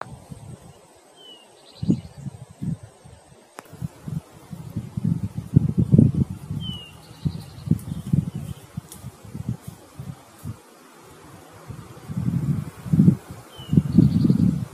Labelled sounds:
Eastern Towhee (Pipilo erythrophthalmus)
- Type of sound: call, song
- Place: Silsbee, Hardin County, Texas, United States
- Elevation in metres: 30
- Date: 2015-06-27 01:30
- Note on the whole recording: At the very end, a second bird calls after the first